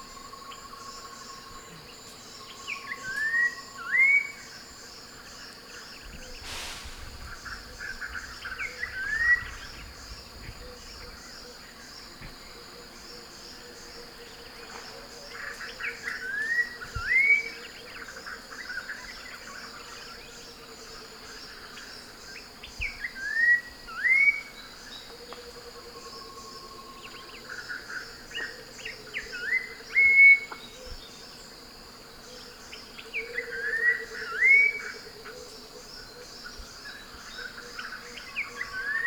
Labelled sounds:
Tanzanian Illadopsis (Illadopsis distans)
- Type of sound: song